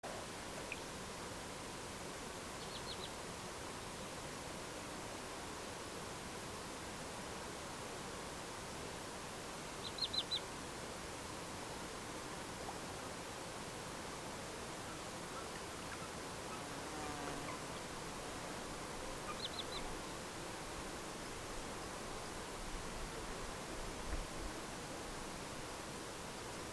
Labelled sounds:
Wood Sandpiper (Tringa glareola)
- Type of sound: flight call
- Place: Momskiy Natsional'nyy Ulus, Sakha Republic, Russian Federation
- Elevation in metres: 500
- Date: 2021-06-13 09:00